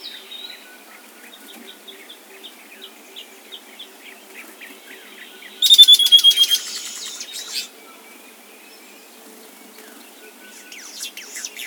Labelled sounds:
Spectacled Weaver (Ploceus ocularis)